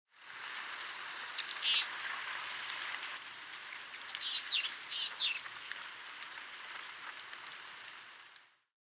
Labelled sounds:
Sulphury Flycatcher (Tyrannopsis sulphurea)
- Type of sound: call
- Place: Colakreek, Para, Suriname
- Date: 2014-03-22 11:30